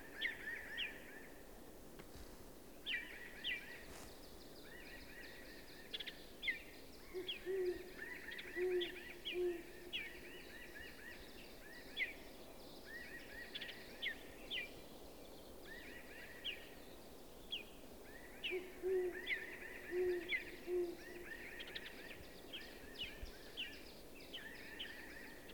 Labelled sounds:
Great Horned Owl (Bubo virginianus)
- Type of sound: song